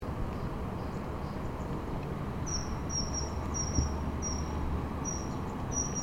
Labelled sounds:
Common Kingfisher (Alcedo atthis)
- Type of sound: call, flight call
- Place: Herford, Mozartstraße (near Herford), Detmold, Nordrhein-Westfalen, Germany
- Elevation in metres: 100
- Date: 2022-11-03 12:30